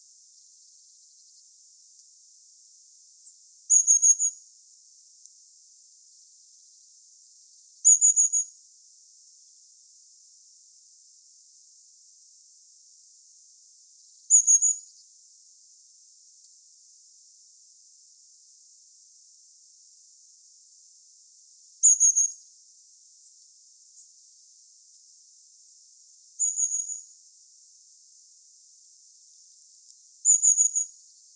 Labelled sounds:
Long-tailed Tit (Aegithalos caudatus)
- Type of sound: call